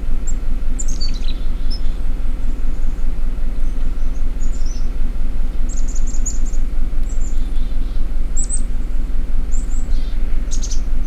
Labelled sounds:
Black-capped Chickadee (Poecile atricapillus)
- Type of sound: call